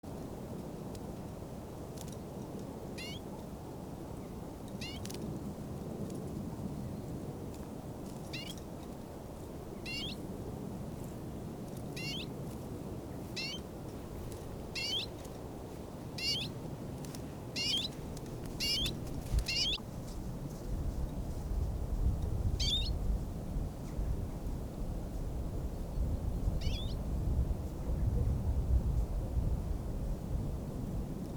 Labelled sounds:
Common Redpoll (Acanthis flammea)
- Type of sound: alarm call
- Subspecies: flammea
- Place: Cheboksary, gorod Cheboksary, Республика Чувашская - Чувашия, Russian Federation
- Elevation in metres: 190
- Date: 2018-01-19 09:30